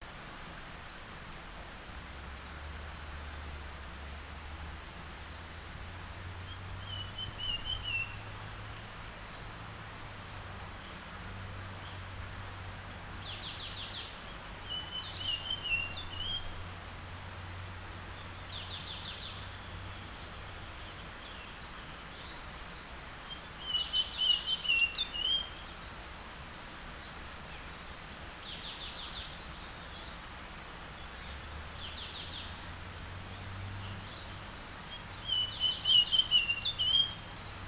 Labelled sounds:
Orange-billed Sparrow (Arremon aurantiirostris)
- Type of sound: song
- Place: El Valle de Antón, Coclé Province, Panama
- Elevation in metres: 600
- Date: 2017-05-19 07:03